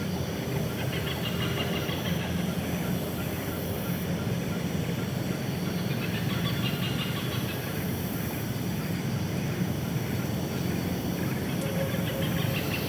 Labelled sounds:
Oriental Pied Hornbill (Anthracoceros albirostris)
- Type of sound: call